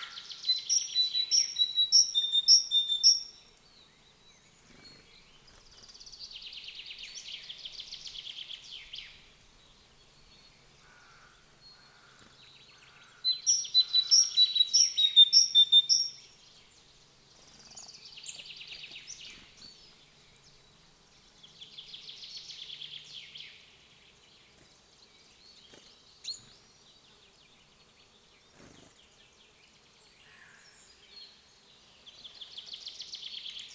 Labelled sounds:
Great Tit (Parus major)
- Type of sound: song